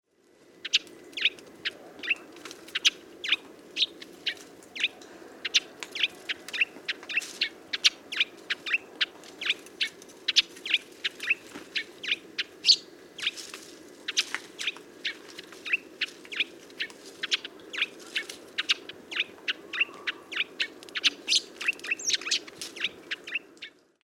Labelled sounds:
Eurasian Tree Sparrow (Passer montanus)
- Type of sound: song
- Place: Penderi, Valles pagasts, Latvia
- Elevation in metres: 40
- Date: 2006-03-24 14:39